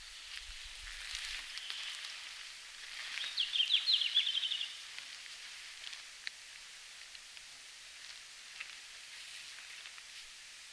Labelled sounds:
Red-flanked Bluetail (Tarsiger cyanurus)
- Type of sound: song